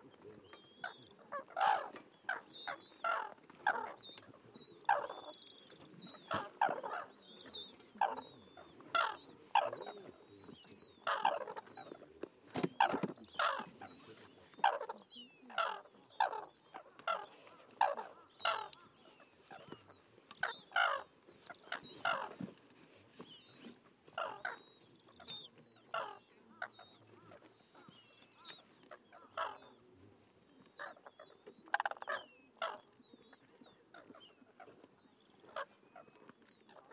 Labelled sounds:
Red-crowned Crane (Grus japonensis)
- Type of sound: call